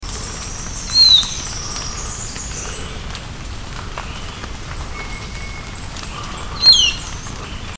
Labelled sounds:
Peruvian Antpitta (Grallaricula peruviana)
- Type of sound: call
- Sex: female
- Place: Cabañas San Isidro, Cosanga, Napo, Ecuador
- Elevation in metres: 2100
- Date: 2011-02-12 17:00
- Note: Female call. The second call given is kind of "husky"